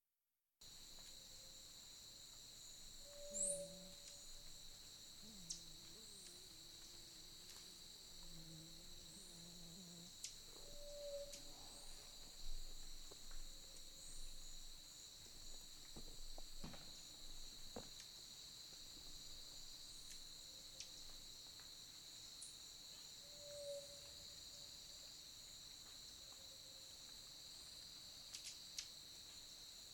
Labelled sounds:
Paradise Tanager (Tangara chilensis)